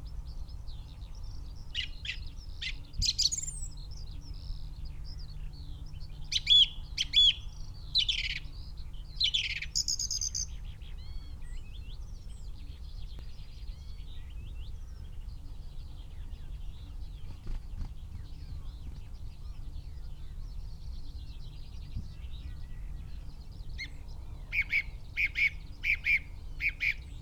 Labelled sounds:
Song Thrush (Turdus philomelos)
- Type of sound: song